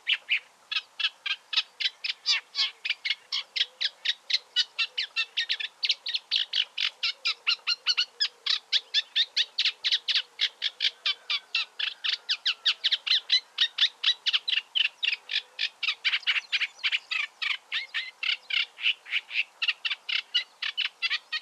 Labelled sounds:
Eurasian Reed Warbler (Acrocephalus scirpaceus)
- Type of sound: song